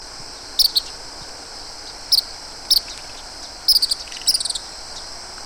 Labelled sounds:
Tropical Kingbird (Tyrannus melancholicus)
- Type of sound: call
- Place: San Blas area, Nayarit, Mexico
- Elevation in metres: 0
- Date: 2002-04-01 18:00
- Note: ID certainty 100%. (Archiv. tape 145 side A track 54 seq. A)